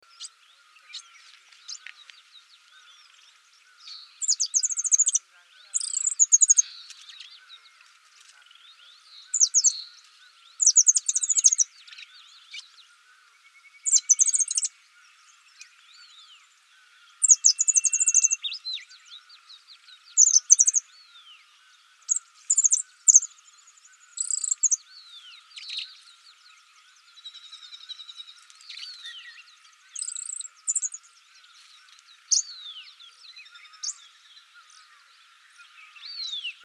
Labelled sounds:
Lemon-rumped Warbler (Phylloscopus chloronotus)
- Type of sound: song
- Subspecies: simlaensis
- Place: Devalsari, Uttarakhand, India
- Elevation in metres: 1630
- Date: 2018-03-17 07:00